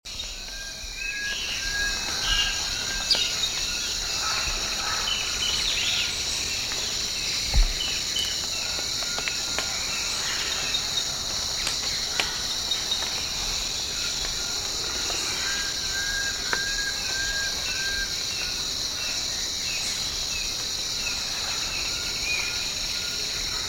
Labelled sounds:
Fasciated Antshrike (Cymbilaimus lineatus)
- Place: PNN Chiribiquete, cunaré- Amú, Colombia
- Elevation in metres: 350
- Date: 2001-01-02